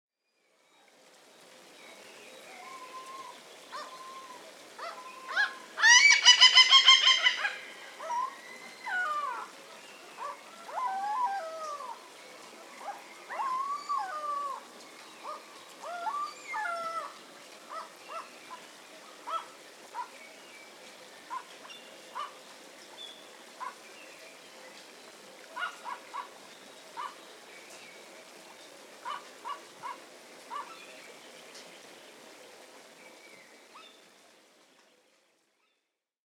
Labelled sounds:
Common Gull (Larus canus)
- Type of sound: call
- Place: Ludvika Municipality, Dalarna County, Sweden
- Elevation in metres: 320
- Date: 2022-05-26 03:00